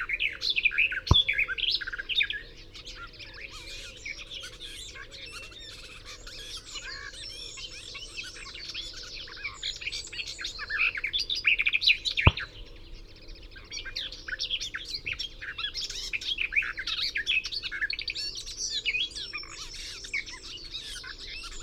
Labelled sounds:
Garden Warbler (Sylvia borin)
- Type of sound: song